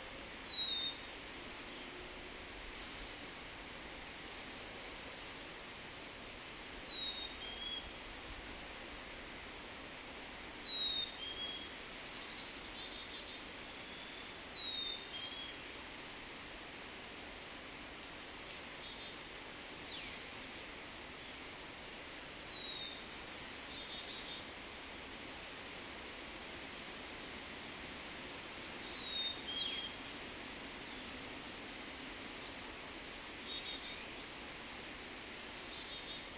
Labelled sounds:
Black-capped Chickadee (Poecile atricapillus)